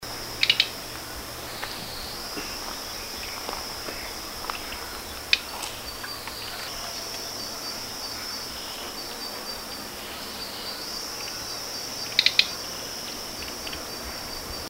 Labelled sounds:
Golden Bush Robin (Tarsiger chrysaeus)
- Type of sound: call
- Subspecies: chrysaeus
- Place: Narphung, Trashigang, Bhutan
- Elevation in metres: 2100
- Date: 2012-11-21 08:00
- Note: A pair seen, though briefly many times, in roadside vegetation on upper and lower bank moving back and forth. In this track I think this is the female as you can hear the male farther down the slope behind us